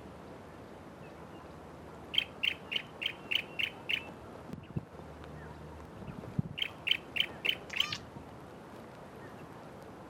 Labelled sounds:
Bar-throated Apalis (Apalis thoracica)
- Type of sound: call